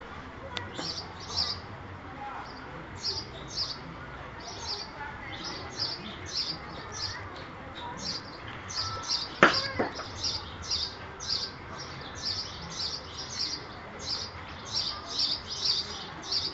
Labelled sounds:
House Sparrow (Passer domesticus)
- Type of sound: song
- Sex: male
- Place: Cheboksary, gorod Cheboksary, Chuvashia, Russian Federation
- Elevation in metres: 90
- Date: 2013-06-02 16:00